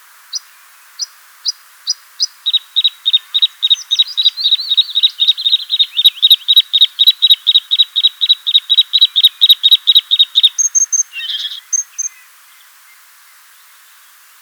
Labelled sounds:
Bluethroat (Luscinia svecica)